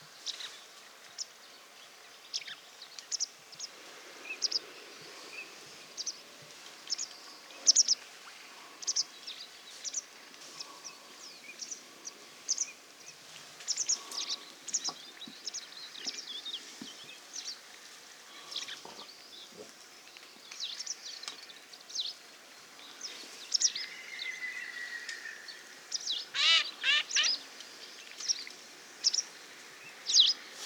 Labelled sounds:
White Wagtail (Motacilla alba)
- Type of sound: aberrant, call
- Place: Saulgé, Vienne, Aquitaine-Limousin-Poitou-Charentes, France
- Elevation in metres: 130
- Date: 2021-01-17 09:00